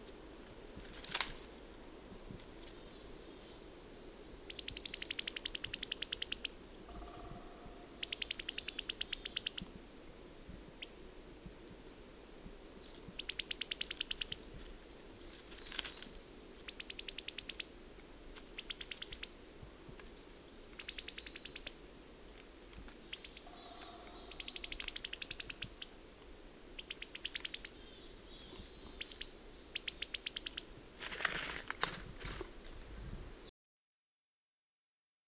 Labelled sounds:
Hazel Grouse (Tetrastes bonasia)
- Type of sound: call